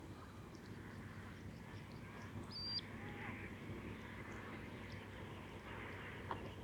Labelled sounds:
Common Sandpiper (Actitis hypoleucos)
- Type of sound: call, flight call
- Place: Hyères, Var, Provence-Alpes-Côte d'Azur, France
- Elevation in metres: 0
- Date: 2017-09-10 07:30